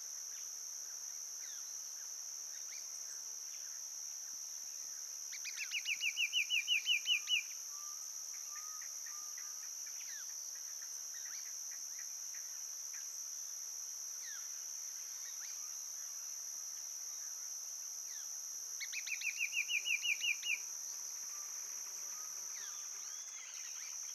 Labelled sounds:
Green-backed Becard (Pachyramphus viridis)